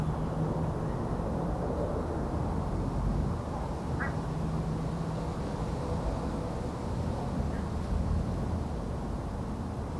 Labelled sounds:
Barnacle Goose (Branta leucopsis)
- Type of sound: nocturnal flight call
- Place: Helsinki, Helsinki, Uusimaa, Finland
- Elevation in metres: 40
- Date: 2020-09-05 23:30